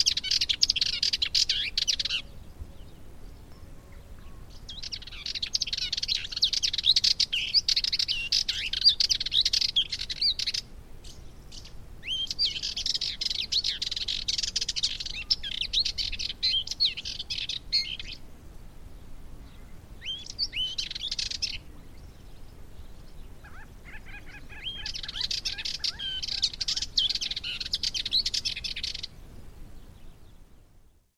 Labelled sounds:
Sardinian Warbler (Curruca melanocephala)
- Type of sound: song